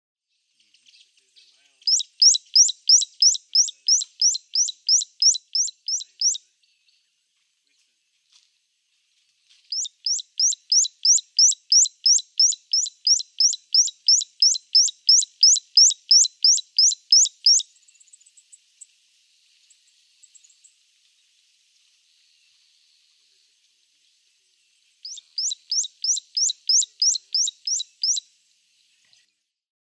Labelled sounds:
Tawny-flanked Prinia (Prinia subflava)
- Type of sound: song
- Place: Punda Maria area, Kruger National Park, Limpopo, South Africa
- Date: 2013-02-08 07:00